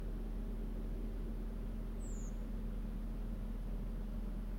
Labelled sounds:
Redwing (Turdus iliacus)
- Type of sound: nocturnal flight call
- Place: Radenac, Morbihan, Bretagne, France
- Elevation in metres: 100
- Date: 2020-11-04 02:30